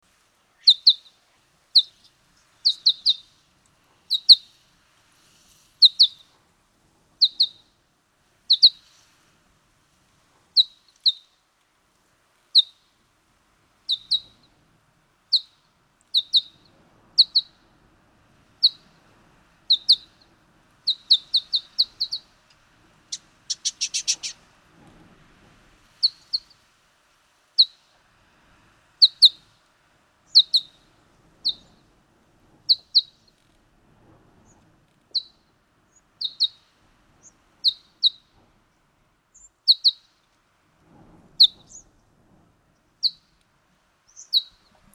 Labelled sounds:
New Holland Honeyeater (Phylidonyris novaehollandiae)
- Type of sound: call
- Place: Melaleuca, Tasmania, Australia
- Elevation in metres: 0
- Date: 2016-01-21 11:00
- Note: calls from one of a small group of this species moving high through medium-height woodland near a large body of water